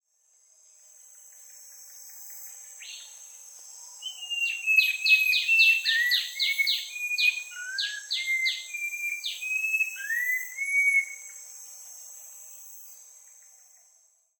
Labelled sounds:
Sooty-capped Babbler (Malacopteron affine)
- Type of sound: call, duet, song
- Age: adult
- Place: Lenggor Forest, Johor, Malaysia
- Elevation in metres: 60
- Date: 2023-08-04 09:30